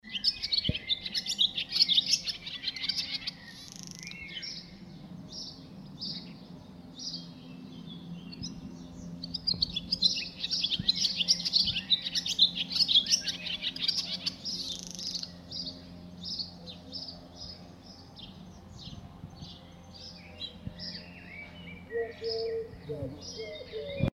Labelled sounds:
Barn Swallow (Hirundo rustica)
- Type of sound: song
- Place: Gmina Pszczyna (near Łąka), pszczyński, śląskie, Poland
- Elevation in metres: 260
- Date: 2017-05-23 12:00